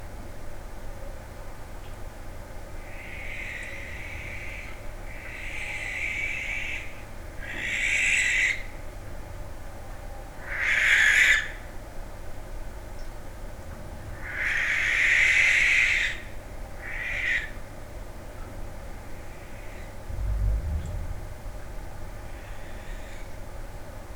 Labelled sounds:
Western Barn Owl (Tyto alba)
- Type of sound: call
- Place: Lasseubetat, Pyrénées-Atlantiques, Nouvelle-Aquitaine, France
- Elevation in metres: 300
- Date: 2020-12-16 01:00